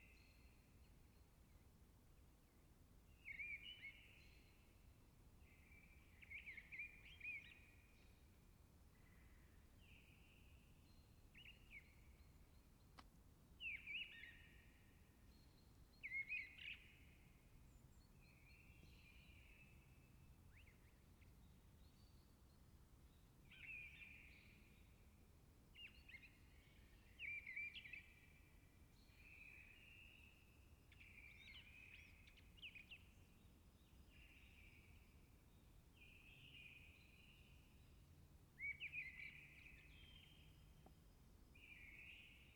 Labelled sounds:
Mistle Thrush (Turdus viscivorus)
- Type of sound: song